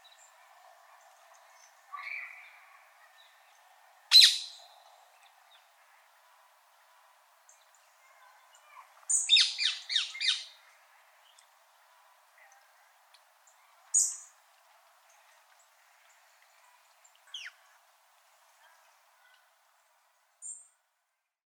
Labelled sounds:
Rose-ringed Parakeet (Psittacula krameri)
- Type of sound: call